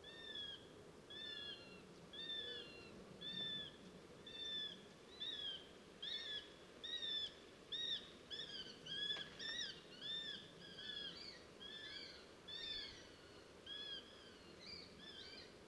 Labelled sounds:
Eurasian Sparrowhawk (Accipiter nisus)
- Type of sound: begging call